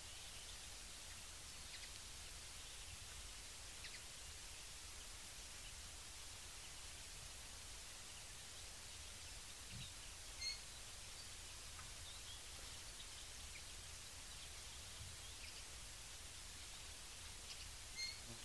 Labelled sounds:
Common Linnet (Linaria cannabina)